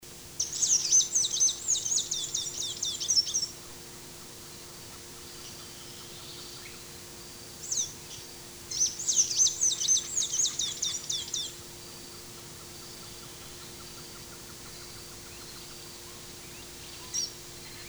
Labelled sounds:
Blue-grey Tanager (Thraupis episcopus)
- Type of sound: song
- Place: Huánuco: oilbird cave, Tingo Maria NP, Peru
- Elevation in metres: 670
- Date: 1983-08-10
- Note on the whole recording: 4 birds together